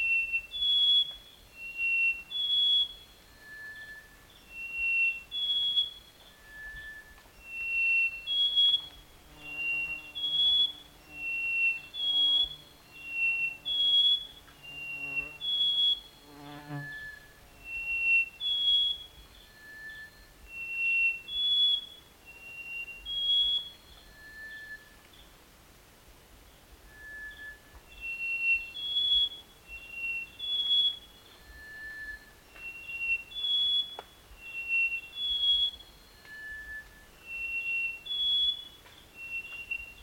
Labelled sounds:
Chestnut-breasted Wren (Cyphorhinus thoracicus)
- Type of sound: song